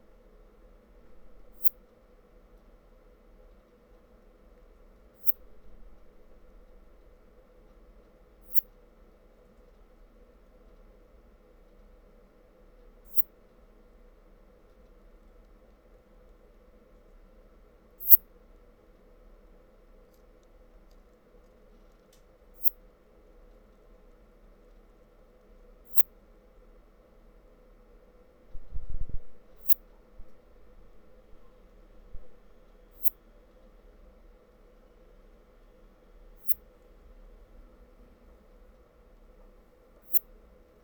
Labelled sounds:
Poecilimon affinis
- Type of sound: calling song